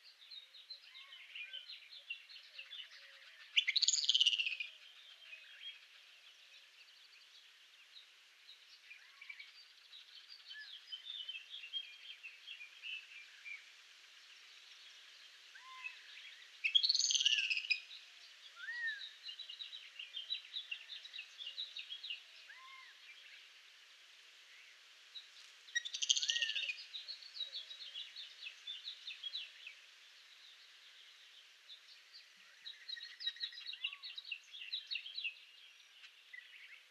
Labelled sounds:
Thick-billed Kingbird (Tyrannus crassirostris)
- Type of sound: call